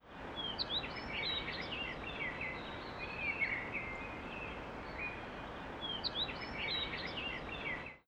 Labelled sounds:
Rustic Bunting (Emberiza rustica)
- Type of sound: song
- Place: Krokbäck, Umeå Municipality, Västerbottens län, Sweden
- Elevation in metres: 110
- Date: 2021-05-09 07:00